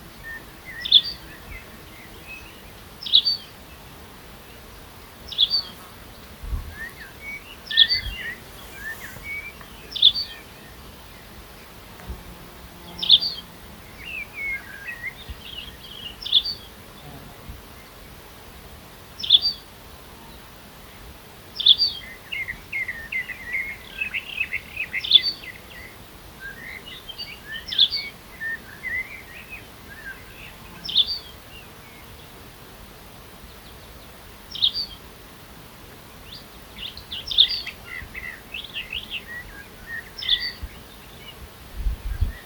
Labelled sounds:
Tawny Pipit (Anthus campestris)
- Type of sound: song
- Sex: male
- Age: adult
- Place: Podgora, Dubrovačko primorje, Dubrovačko Primorje, Dubrovnik-Neretva County, Croatia
- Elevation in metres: 360
- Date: 2022-05-22 19:00